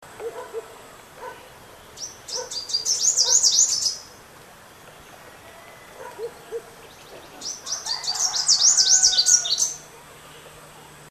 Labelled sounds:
Chestnut-capped Warbler (Basileuterus delattrii)
- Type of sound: song
- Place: Finca Daniel, Costa Rica
- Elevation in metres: 600
- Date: 2002-07-17